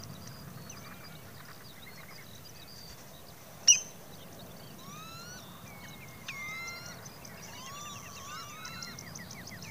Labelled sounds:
Lesser Yellowlegs (Tringa flavipes)
- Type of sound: flight call
- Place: Coddstown, Wexford, County Wexford, Ireland
- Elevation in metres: 0
- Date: 2022-04-17 06:30